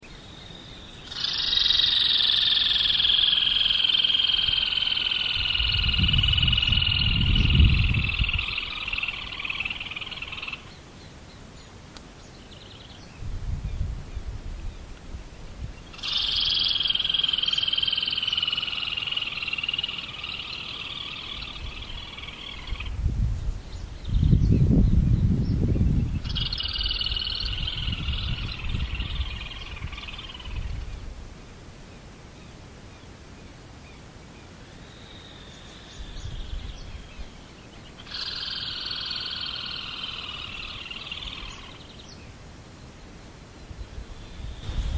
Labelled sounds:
Rufous-sided Crake (Laterallus melanophaius)
- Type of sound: song
- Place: Banhado do Maçarico, Rio Grande, Rio Grande do Sul, Brazil
- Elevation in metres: 6
- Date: 2011-10-23 11:00
- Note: After playback; in sawgrass marsh; bird observed and id confirmed